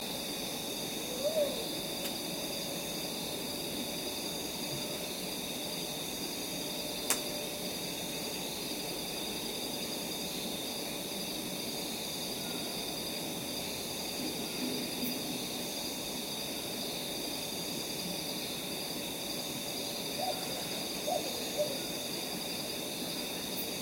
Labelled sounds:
African Wood Owl (Strix woodfordii)
- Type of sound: call, song
- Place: Mullers Mountain Lodge, Lushoto, Tanga Region, Tanzania
- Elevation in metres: 1600
- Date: 2018-12-17 04:30
- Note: Zoom H6 EM-172